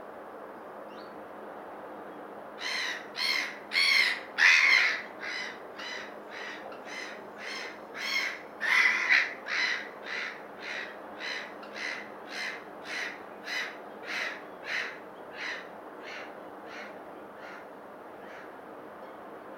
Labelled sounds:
Black-headed Gull (Chroicocephalus ridibundus)
- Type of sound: call
- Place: Montsià (near Riumar), Tarragona, Catalunya, Spain
- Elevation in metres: 0
- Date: 2023-03-26 09:00